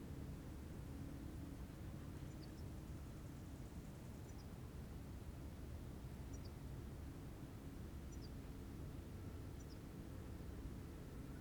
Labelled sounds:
European Goldfinch (Carduelis carduelis)
- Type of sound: call
- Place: Gmina Rydzyna (near Dąbcze), leszczyński, wielkopolskie, Poland
- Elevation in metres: 90
- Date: 2019-08-28 08:34
- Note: Small water reservoir (ca. 40 ha). Recorder Zoom H1